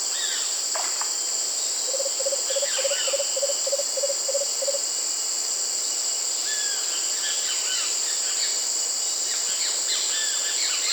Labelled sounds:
Lemon-throated Barbet (Eubucco richardsoni)
- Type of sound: song
- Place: Reserva Natural Palmarí, Rio Javarí, AM, Brazil
- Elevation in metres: 80
- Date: 2020-10-03 09:30